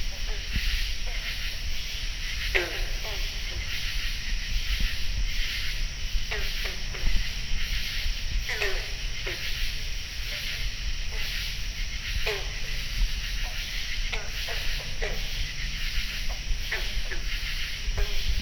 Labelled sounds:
Bronze Frog (Aquarana clamitans)
- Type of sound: advertisement call